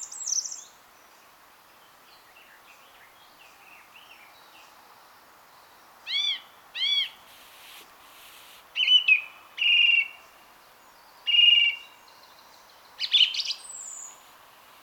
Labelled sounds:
Song Thrush (Turdus philomelos)
- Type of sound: song